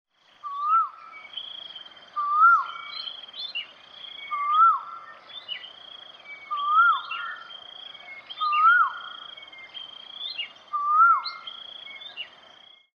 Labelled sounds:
Asian Koel (Eudynamys scolopaceus)
- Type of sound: song
- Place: Kuala Selangor, Selangor, Malaysia
- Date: 2014-06-09 08:00